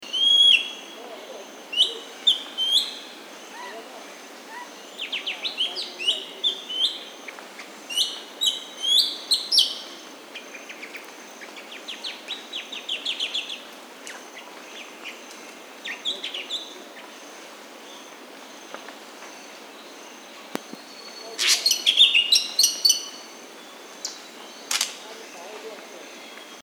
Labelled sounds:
Bronzed Drongo (Dicrurus aeneus)
- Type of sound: call
- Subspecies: aeneus
- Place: Mishmi, nr Chidu (km10-12), Arunachal Pradesh, India
- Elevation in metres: 650
- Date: 2013-04-12 13:19